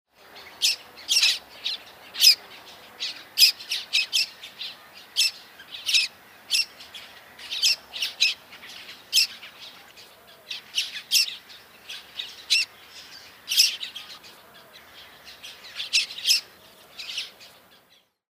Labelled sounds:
Tricolored Blackbird (Agelaius tricolor)
- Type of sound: begging call
- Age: juvenile
- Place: Jacumba Hot Springs, pond and marsh, San Diego County, California, United States
- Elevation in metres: 850
- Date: 2015-04-19 10:26
- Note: many juveniles are in bushes by colony